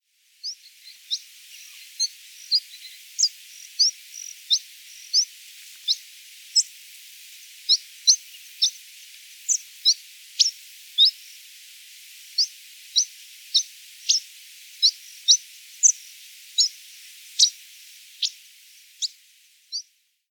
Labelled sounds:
Pin-tailed Whydah (Vidua macroura)
- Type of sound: call
- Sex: male
- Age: adult
- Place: City of Matlosana (near Klerksdorp), Southern DC, North West, South Africa
- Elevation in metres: 1300
- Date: 2020-03-06 15:00
- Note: Bird in tansition plumage displaying above small bush